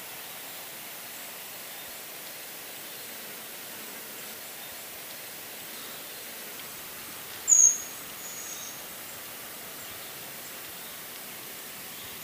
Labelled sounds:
Brown Creeper (Certhia americana)